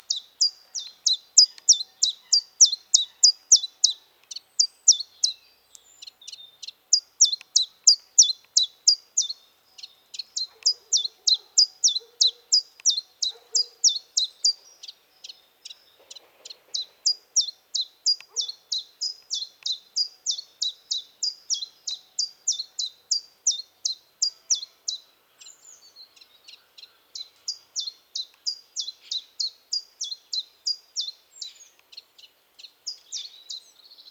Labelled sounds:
Common Chiffchaff (Phylloscopus collybita)
- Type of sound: song
- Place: Wetteraukreis (near Reichelsheim (Wetterau)), Darmstadt, Hessen, Germany
- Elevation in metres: 120
- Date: 2021-03-24 14:30